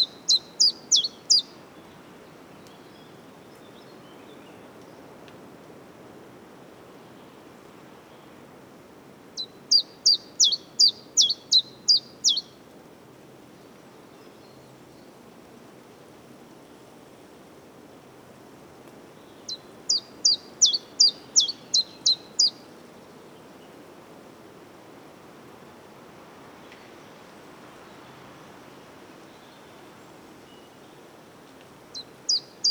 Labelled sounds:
Common Chiffchaff (Phylloscopus collybita)
- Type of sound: song